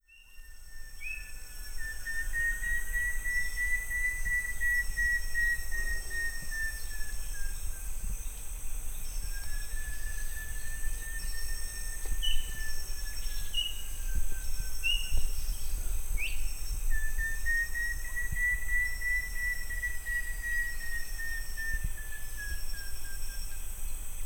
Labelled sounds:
Chocolate-backed Kingfisher (Halcyon badia)
- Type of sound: call
- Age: adult
- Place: Atewa Range Forest Reserve, Eastern Region, Ghana
- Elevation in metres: 340
- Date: 2023-08-20 11:00
- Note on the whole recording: One of two birds, calling back after playback, high in canopy on major branch. Seen. Two cuts, taken several minutes apart of same birds